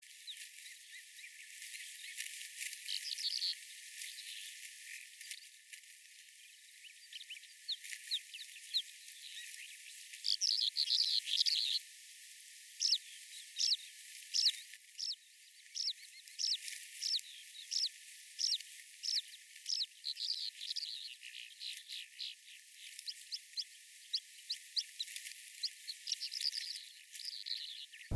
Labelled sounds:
Calandra Lark (Melanocorypha calandra)
- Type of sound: flight call
- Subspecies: psammochroa
- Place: Forish District, Jizzakh Province, Uzbekistan
- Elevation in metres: 550
- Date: 2014-05-07 09:30